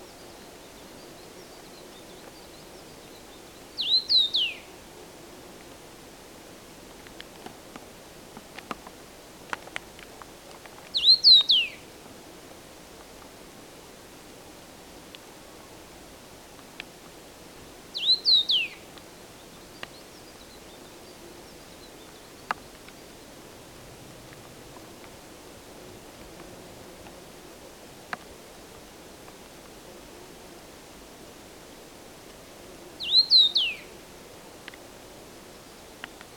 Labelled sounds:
Common Rosefinch (Carpodacus erythrinus)
- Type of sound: song